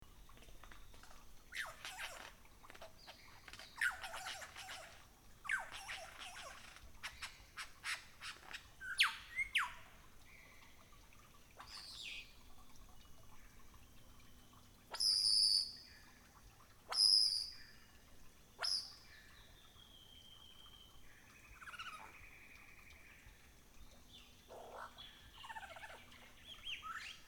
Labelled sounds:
Superb Lyrebird (Menura novaehollandiae)
- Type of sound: alarm call, song
- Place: Glenorie, New South Wales, Australia
- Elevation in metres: 10
- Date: 2013-03-10 08:00
- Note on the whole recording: Single male superb lyrebird singing between sessions of feeding on invertebrates recovered from beneath overturned leaf litter. Corymbia eximia and eucalyptis punctata forest with acacia, persoonia, hakea and banksia under storey. Deep leaf litter layer. The performance includes imitative fragments of other local species including noisy friarbird, currawong, kookaburra, crimson rosella. Sunny. Forest exceedingly damp as floodwaters recede after record rains in preceding weeks